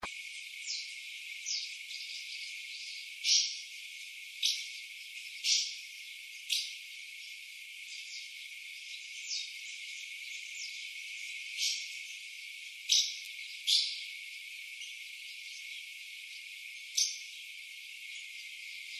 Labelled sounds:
Common House Martin (Delichon urbicum)
- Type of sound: alarm call, begging call, call, flight call
- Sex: female, male
- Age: juvenile
- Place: coria del río, sevilla, andalucía, Spain
- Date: 2015-06-24
- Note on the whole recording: A breeding colony in an avandoned house. Filtered by my friend Jesús López. Colonia de cría en una casa avandonada en una calle bastante concurrida. filtrado por mi amigo Jesús López